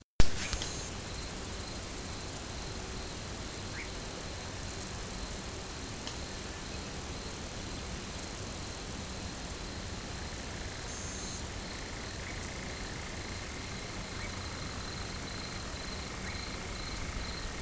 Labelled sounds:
European Nightjar (Caprimulgus europaeus)
- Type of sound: call, song, wing beat
- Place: Cavriana, Provincia di Mantova, Lombardia, Italy
- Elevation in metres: 130
- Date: 2019-06-08 03:30